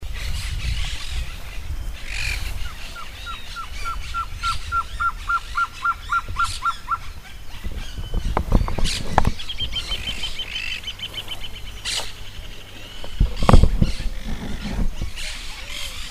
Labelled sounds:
Surucua Trogon (Trogon surrucura)
- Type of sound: song
- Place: Argentina Estancia La Sirena, Ruta 40 y 42, San Martin, Corrientes, Argentina
- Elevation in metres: 40
- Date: 2011-11-26